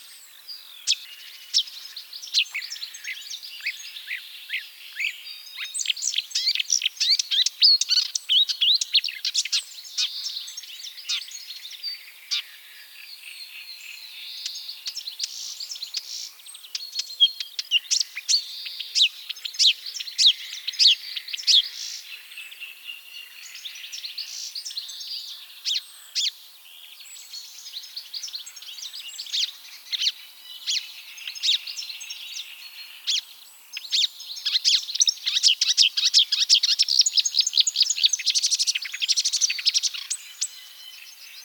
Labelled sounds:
Marsh Warbler (Acrocephalus palustris)
- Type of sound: song